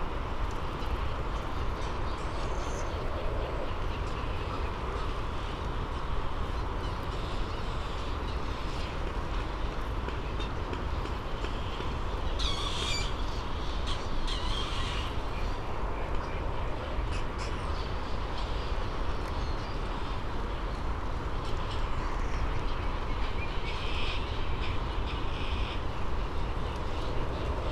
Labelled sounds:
Bonin Petrel (Pterodroma hypoleuca)